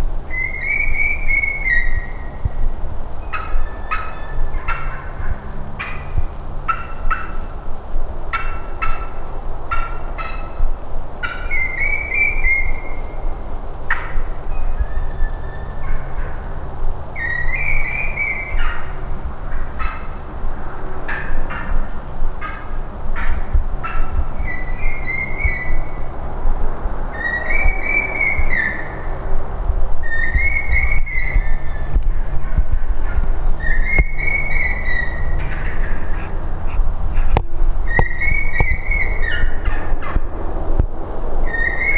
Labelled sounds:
Wild Turkey (Meleagris gallopavo)
- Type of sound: call